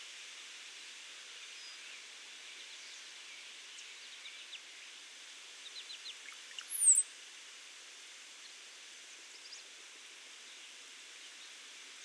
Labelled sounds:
Brown-headed Cowbird (Molothrus ater)
- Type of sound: song